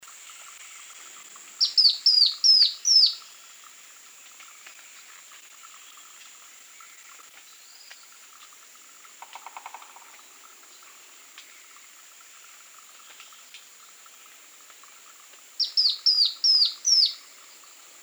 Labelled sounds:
Black-throated Antbird (Myrmophylax atrothorax)
- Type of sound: song
- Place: São Gabriel da Cachoeira, Amazonas, Brazil
- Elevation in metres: 70
- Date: 1998-12-18 06:49
- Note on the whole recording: edge of swampy scrub - 2 cuts, spontaneous and after playback